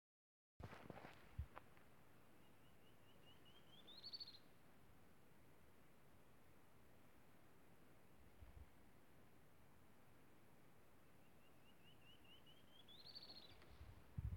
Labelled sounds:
Perija Thistletail (Asthenes perijana)
- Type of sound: song
- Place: Serranía del Perijá, Colombia
- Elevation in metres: 3000
- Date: 2017-01-20 09:30